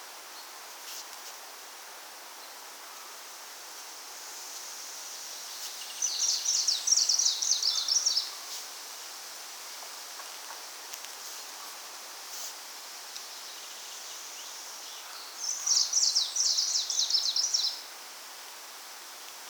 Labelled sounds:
Greenish Warbler (Phylloscopus trochiloides)
- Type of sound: song